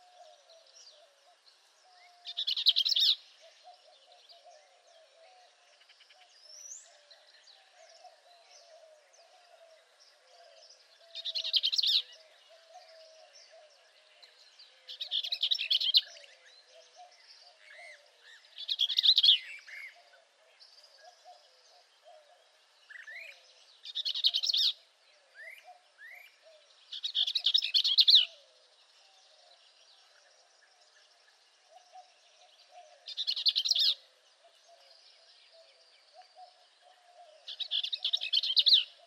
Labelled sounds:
Bell's Vireo (Vireo bellii)
- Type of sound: song